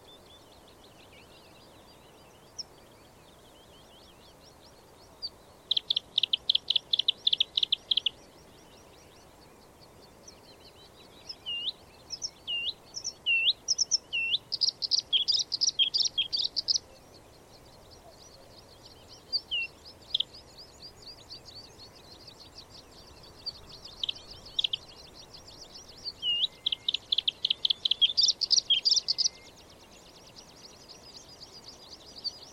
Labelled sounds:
Bluethroat (Luscinia svecica)
- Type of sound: song